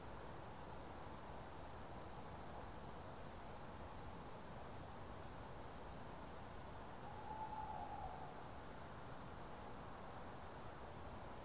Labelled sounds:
Tawny Owl (Strix aluco)
- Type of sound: song